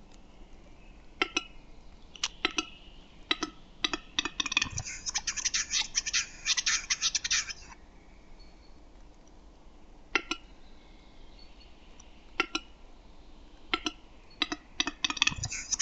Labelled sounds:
Western Capercaillie (Tetrao urogallus)